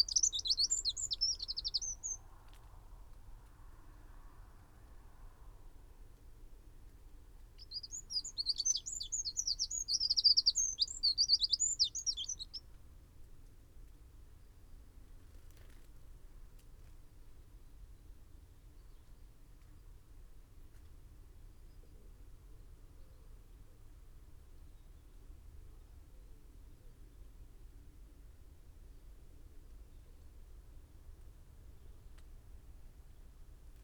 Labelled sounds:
Eurasian Wren (Troglodytes troglodytes)